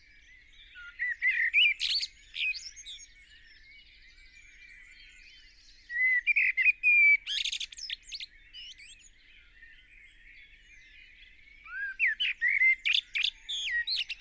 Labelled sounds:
Common Blackbird (Turdus merula)
- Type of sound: song